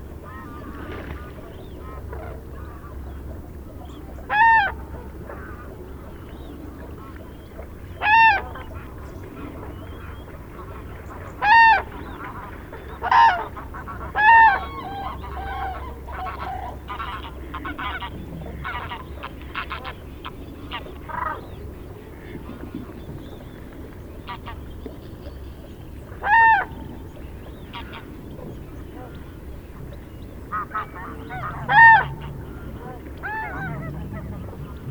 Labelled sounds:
Common Crane (Grus grus)
- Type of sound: call